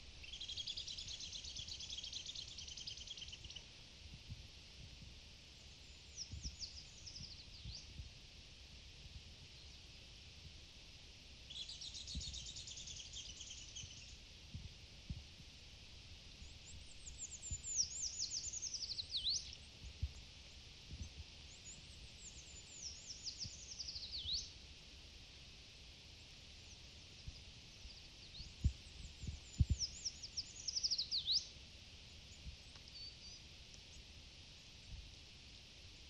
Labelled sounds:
Eurasian Treecreeper (Certhia familiaris)
- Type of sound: alarm call, song
- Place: Marmora, Italy
- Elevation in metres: 1600
- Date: 2011-02-12